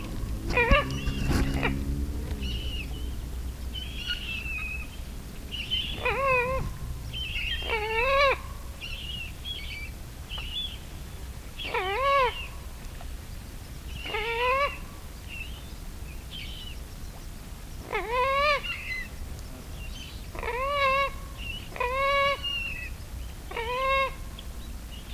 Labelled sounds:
Common Gallinule (Gallinula galeata)
- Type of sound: begging call, call
- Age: adult, nestling
- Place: Severn (near Coldwater), Simcoe County, Ontario, Canada
- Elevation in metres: 180
- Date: 2020-08-07 09:30
- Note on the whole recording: This is one of 4 families of Common Gallinule at this location, Lawson Line MTM site Matchedash Bay. At least 3 appear to have second broods. I heard the young Juveniles first coming from the cattails close to the road. I stayed in the car and started recording while watching the downy chicks appear. The adult called and appeared and was followed by a first brood immature bird